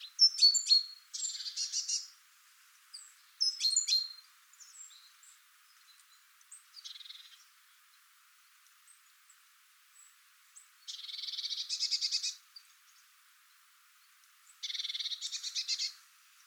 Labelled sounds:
Great Tit (Parus major)
- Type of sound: call